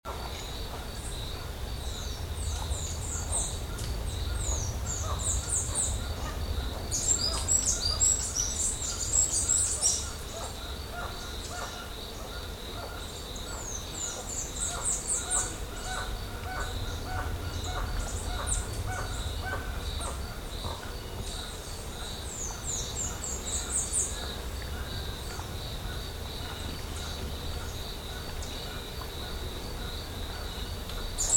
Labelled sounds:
Andean Emerald (Uranomitra franciae)
- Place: Reserva Bremen, bosque entresacado y secundarios, Colombia
- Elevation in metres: 1750
- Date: 2001-08-19